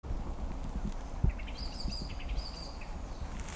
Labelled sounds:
Common Blackbird (Turdus merula)
- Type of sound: alarm call
- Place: parque del dragón, alcalá de guadaíra, sevilla, andalucía, Spain
- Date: 2014-03-23